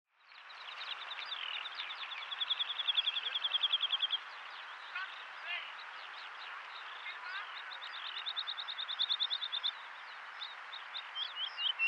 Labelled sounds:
Woodlark (Lullula arborea)
- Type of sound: song
- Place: Kreisfreie Stadt München (near München), Oberbayern, Bayern, Germany
- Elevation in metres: 500
- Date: 2021-05-24 12:30